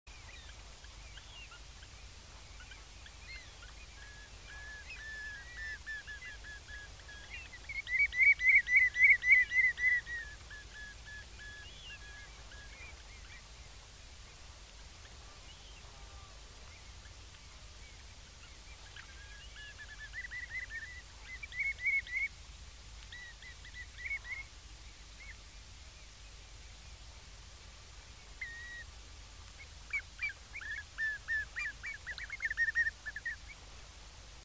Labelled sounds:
Common Redshank (Tringa totanus)
- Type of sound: song
- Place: salinas de bonanza, sanlúcar de barrameda, cádiz, andalucía, Spain
- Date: 2016-08-07